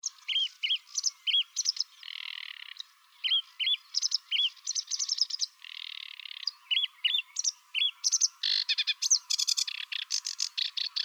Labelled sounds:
Sedge Warbler (Acrocephalus schoenobaenus)
- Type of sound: song
- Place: Pijnacker, Pijnacker-Nootdorp, Zuid-Holland, Netherlands
- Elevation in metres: 0
- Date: 2018-04-19 20:00
- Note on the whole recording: Noise reduction and high pass filter